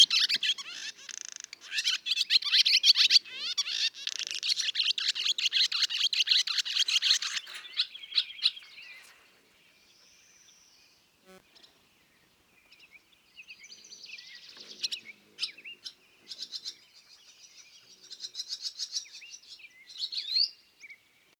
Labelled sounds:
Barn Swallow (Hirundo rustica)
- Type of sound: song
- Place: John Prince Research Forest, Canada
- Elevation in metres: 750
- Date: 2022-05-26 06:30